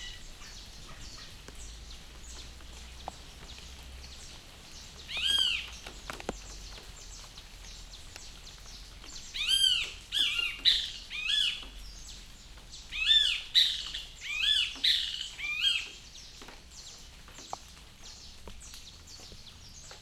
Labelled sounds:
Great Kiskadee (Pitangus sulphuratus)
- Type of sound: song